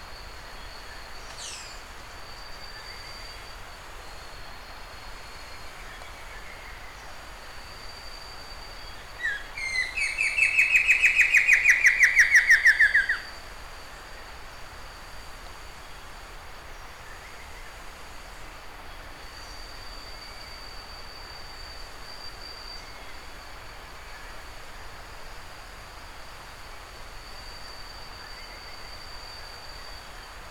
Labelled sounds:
Ivory-billed Woodcreeper (Xiphorhynchus flavigaster)